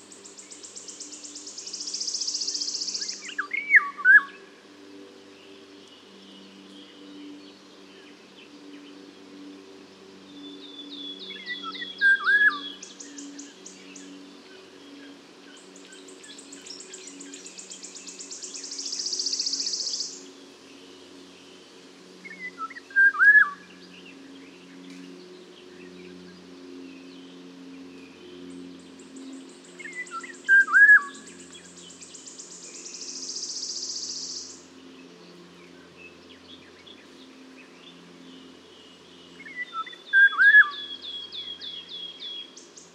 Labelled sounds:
Eurasian Golden Oriole (Oriolus oriolus)
- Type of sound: song